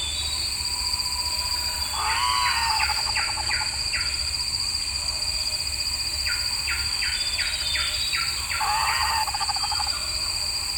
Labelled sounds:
Mountain Peacock-Pheasant (Polyplectron inopinatum)
- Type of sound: call